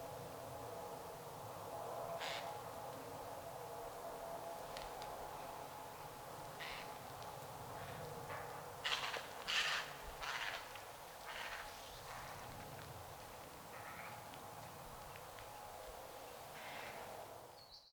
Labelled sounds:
Eurasian Jay (Garrulus glandarius)
- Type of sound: call